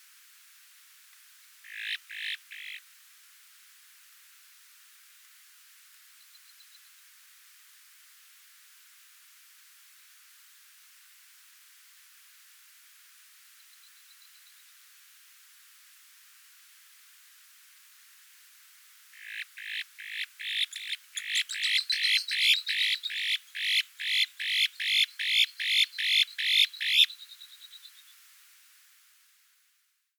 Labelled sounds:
Rufous-banded Miner (Geositta rufipennis)